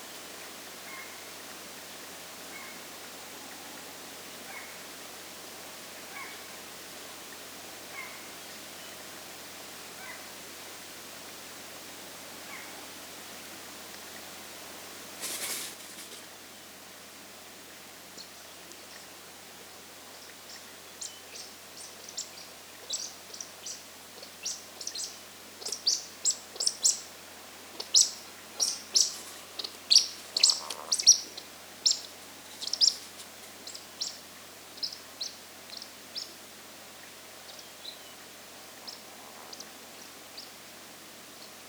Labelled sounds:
Eurasian Woodcock (Scolopax rusticola)